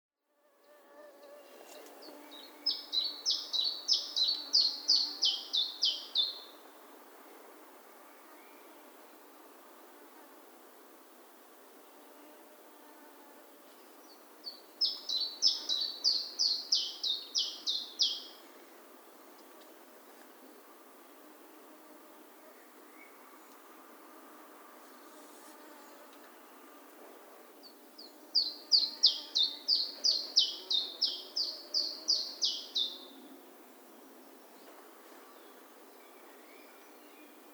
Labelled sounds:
Common Chiffchaff (Phylloscopus collybita)
- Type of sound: song
- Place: Stange, Hedmark, Norway
- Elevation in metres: 150
- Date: 2015-07-12 14:00